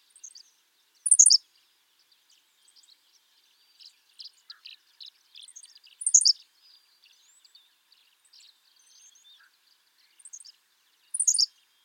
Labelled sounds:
Henslow's Sparrow (Centronyx henslowii)
- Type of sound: song